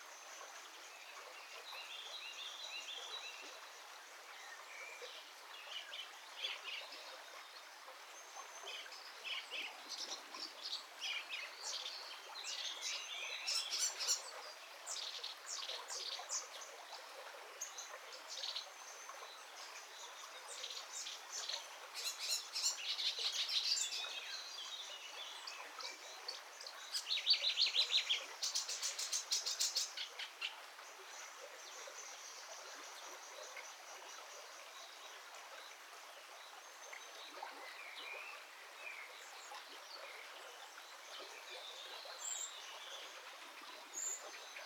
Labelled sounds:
Icterine Warbler (Hippolais icterina)
- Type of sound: song
- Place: Gemeinde Schlins (near Schlins), Feldkirch, Vorarlberg, Austria
- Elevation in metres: 500
- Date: 2015-05-24
- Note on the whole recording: in the canopy of trees (e.g. birch) in a garden habitat, migrating bird (not resident in this area), ZOOM H2 44,1kHz 16bit, Audacity: Highpass Filter 1000Hz 6db + 300Hz 48db